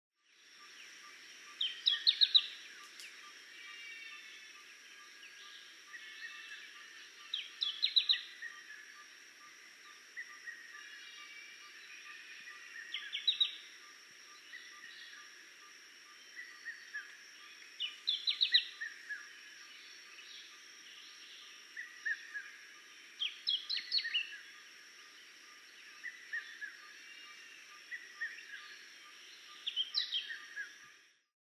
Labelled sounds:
Grey Sunbird (Cyanomitra veroxii)
- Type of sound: song
- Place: Oribi gorge, Kwazulu-Natal, South Africa
- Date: 2014-10-31 09:00